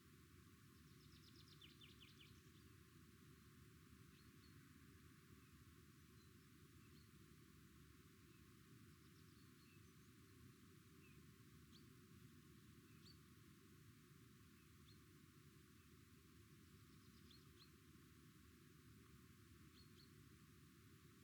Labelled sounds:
Common Chaffinch (Fringilla coelebs)